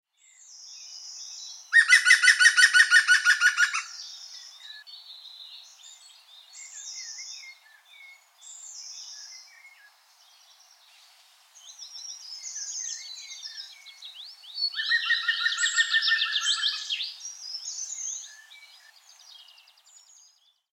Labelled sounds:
European Green Woodpecker (Picus viridis)
- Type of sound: call, song
- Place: Erwtenland, Meijendel, Wassenaar, ZH, Netherlands
- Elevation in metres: 5
- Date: 2011-05-01 07:10
- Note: Two series from the same bird but from a different distance. The first from c. 20m. [52.127, 4.330. ul140303]